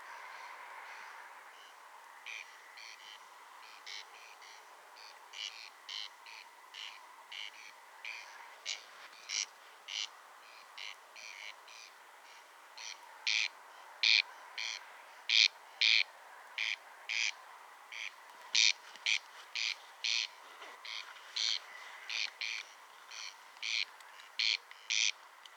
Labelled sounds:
Corn Crake (Crex crex)
- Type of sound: song